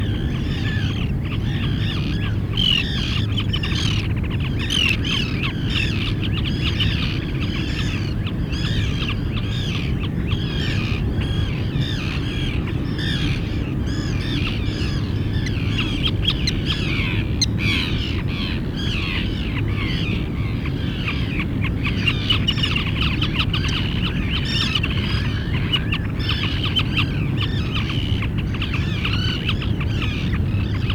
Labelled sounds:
Semipalmated Plover (Charadrius semipalmatus)
- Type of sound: call
- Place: Chatham, Barnstable County, Massachusetts, United States
- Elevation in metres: 0
- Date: 2001-08-08
- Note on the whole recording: Semipalmated plover not filtered ... parabolic ... downloaded in mono ... very noisy background